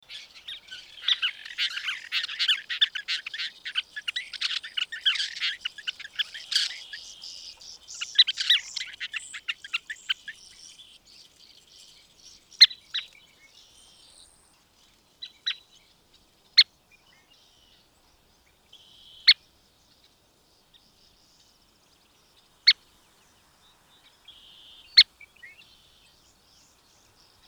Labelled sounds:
Scissor-tailed Flycatcher (Tyrannus forficatus)
- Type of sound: call
- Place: US-83, Real Co., Texas, United States
- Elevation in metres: 700
- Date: 2013-04-16 11:00